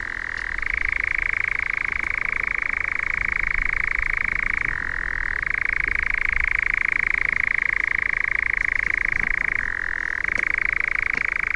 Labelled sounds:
European Nightjar (Caprimulgus europaeus)